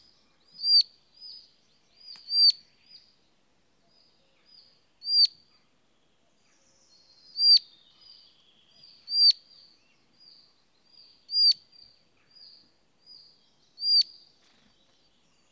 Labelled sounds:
Collared Flycatcher (Ficedula albicollis)
- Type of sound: alarm call
- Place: Salmbärshagen, Gotland, Sweden
- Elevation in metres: 50
- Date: 2015-05-24 05:19
- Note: Alarm calls from a bird in a grove with a lot of Collared Flycatchers